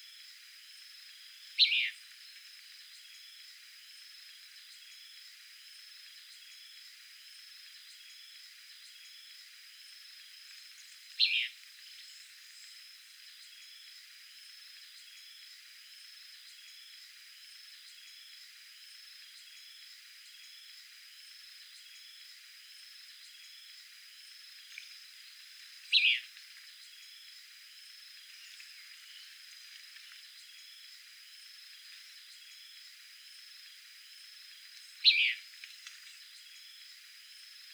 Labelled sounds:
Lesser Elaenia (Elaenia chiriquensis)
- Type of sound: call
- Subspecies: albivertex
- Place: La Chonta (near Pucabamba), Chinchipe, Zamora Chinchipe, Ecuador
- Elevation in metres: 1200
- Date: 2021-07-18 07:30